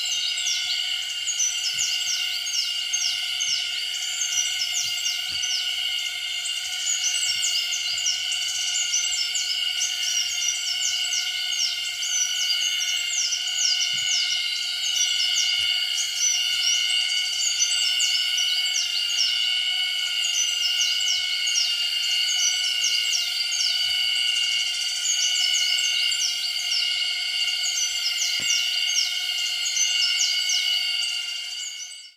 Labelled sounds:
Ruby-cheeked Sunbird (Chalcoparia singalensis)
- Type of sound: song